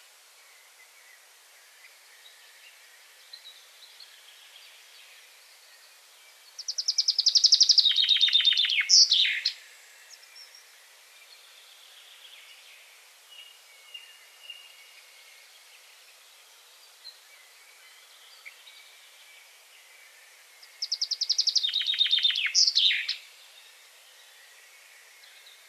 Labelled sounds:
Common Chaffinch (Fringilla coelebs)
- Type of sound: song